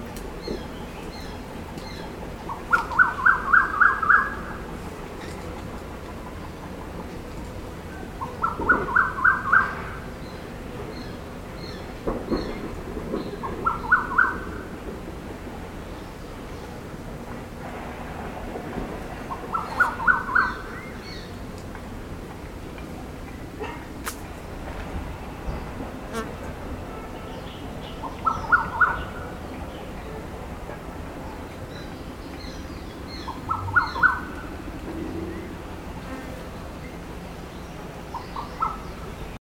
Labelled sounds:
Asian Koel (Eudynamys scolopaceus)
- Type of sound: song